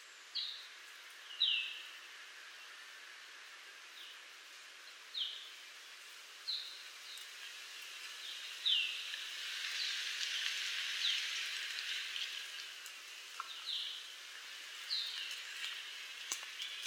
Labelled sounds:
Elegant Euphonia (Chlorophonia elegantissima)
- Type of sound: call
- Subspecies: elegantissima
- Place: Canada Honda, near El Triunfo, Chiapas, Mexico
- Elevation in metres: 1300
- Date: 2015-03-27 08:56
- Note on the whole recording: not seen; ID help from Amy McAndrews and Jorge Montejo